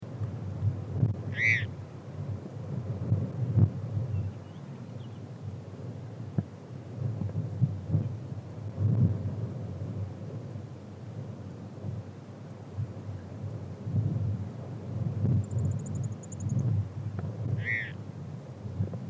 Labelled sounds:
Cassin's Kingbird (Tyrannus vociferans)
- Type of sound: call
- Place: Cottonwood Canyon, Las Animas County, Colorado, United States
- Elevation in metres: 1500
- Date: 2013-05-26 09:48
- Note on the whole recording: Basic calls. Notable wind buffeting, but noise filtered below 100 Hz. Habitat is semi-arid grassland and juniper woodland